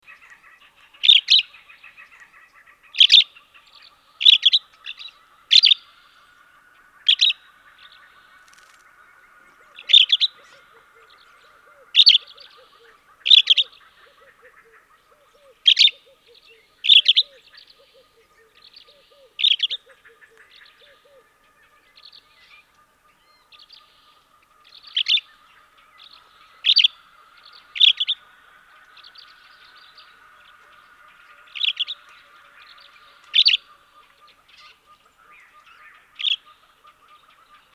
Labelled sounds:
Brown-tailed Rock Chat (Oenanthe scotocerca)
- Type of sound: song
- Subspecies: turkana
- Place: Sof Omar, Ethiopia
- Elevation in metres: 1200
- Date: 2015-01-01 07:50